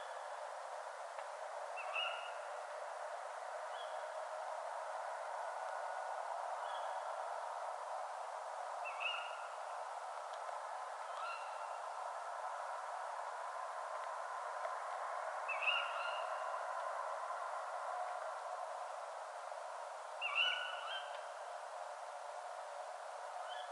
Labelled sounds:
Tawny Owl (Strix aluco)
- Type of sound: call